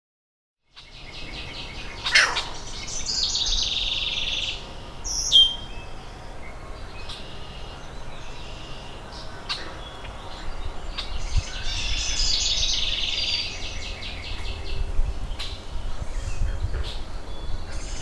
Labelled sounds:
Green Heron (Butorides virescens)
- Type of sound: song
- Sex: male
- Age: adult
- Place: Perch Creek MA, Sarnia, Lambton County, Ontario, Canada
- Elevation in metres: 190
- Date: 2020-06-18 08:29